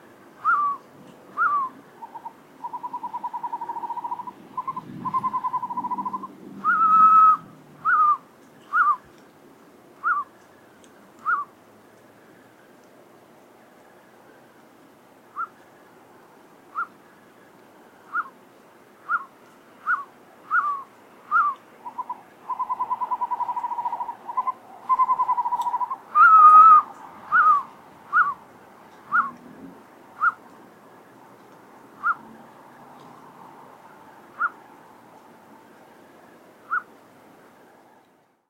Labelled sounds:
Western Screech Owl (Megascops kennicottii)